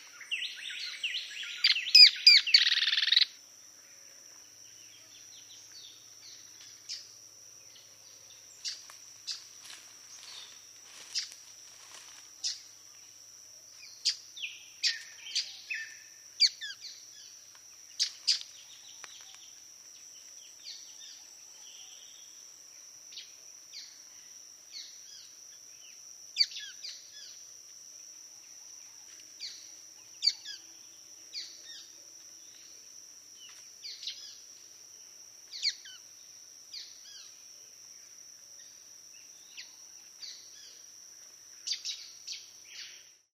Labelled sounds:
Orinoco Softtail (Thripophaga cherriei)
- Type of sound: call, song
- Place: Matraca trail, Inirida, Guainia, Colombia
- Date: 2021-11-21 06:30